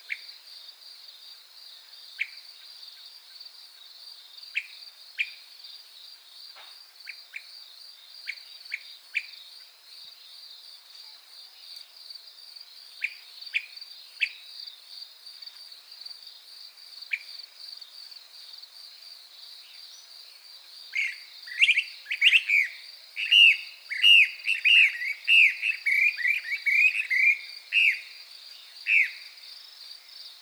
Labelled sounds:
Brown-crested Flycatcher (Myiarchus tyrannulus)